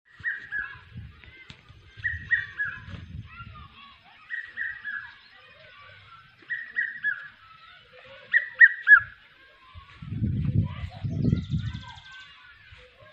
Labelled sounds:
Red-chested Cuckoo (Cuculus solitarius)
- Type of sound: song
- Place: Mandegee farm, oloitoktok, Kenya
- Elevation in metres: 1500
- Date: 2020-12-08 16:26